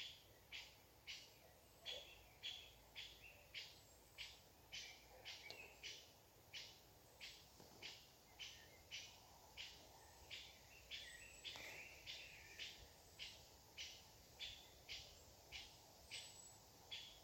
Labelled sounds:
Great Spotted Woodpecker (Dendrocopos major)